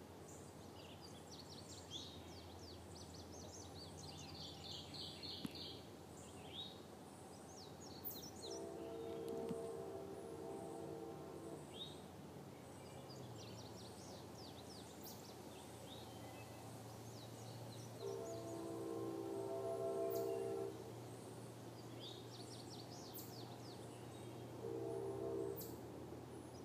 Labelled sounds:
Kentucky Warbler (Geothlypis formosa)
- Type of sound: song